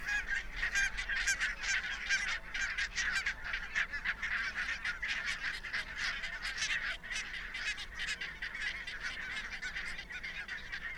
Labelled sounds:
Barnacle Goose (Branta leucopsis)
- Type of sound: call, flight call
- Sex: female, male
- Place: Ruthwell, Dumfries and Galloway, Scotland, United Kingdom
- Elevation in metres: 10
- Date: 2022-02-02 15:57